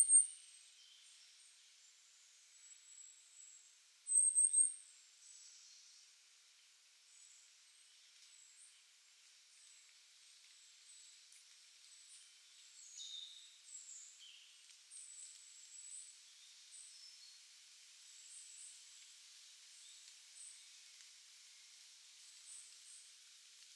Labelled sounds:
Common Firecrest (Regulus ignicapilla)